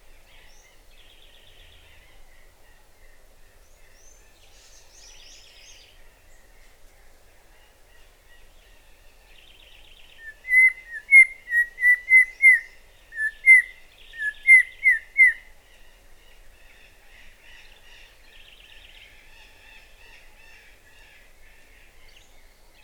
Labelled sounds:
White-browed Antpitta (Hylopezus ochroleucus)
- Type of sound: song